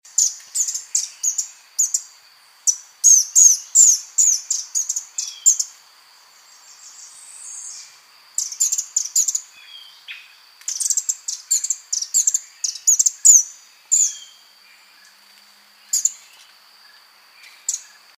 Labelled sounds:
Venezuelan Tyrannulet (Zimmerius petersi)
- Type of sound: call
- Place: Henri Pittier NP, Aragua, Venezuela
- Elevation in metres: 1100
- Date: 2009-03-04